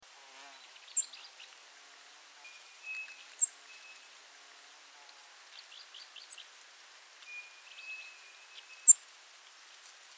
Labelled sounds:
Buff-bridled Inca Finch (Incaspiza laeta)
- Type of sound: call
- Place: above Balsas, Cajamarca, Peru
- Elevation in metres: 1400
- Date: 2010-01-14 09:30